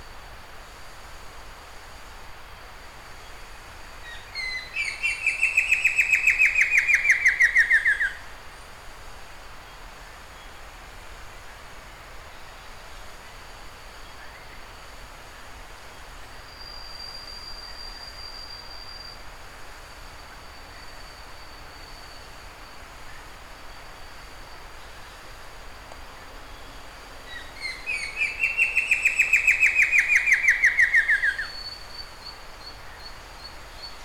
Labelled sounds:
Ivory-billed Woodcreeper (Xiphorhynchus flavigaster)